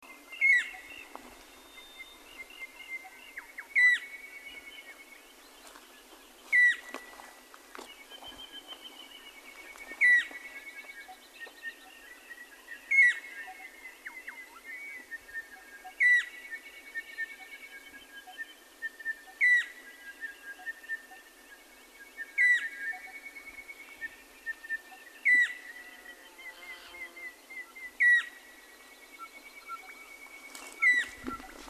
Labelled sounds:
Red-backed Kingfisher (Todiramphus pyrrhopygius)
- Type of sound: song
- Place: Gluepot, SA, Australia
- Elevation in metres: 75
- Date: 2009-10-31